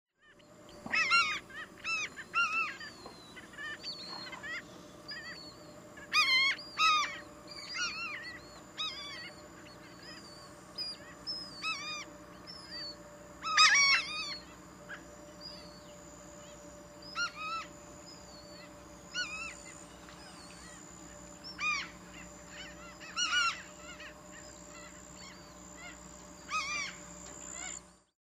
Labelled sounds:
Large-billed Tern (Phaetusa simplex)
- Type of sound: call
- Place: Caño La Rompida, Vichada, Colombia
- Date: 2021-11-21 17:00
- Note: Calls of adults and juveniles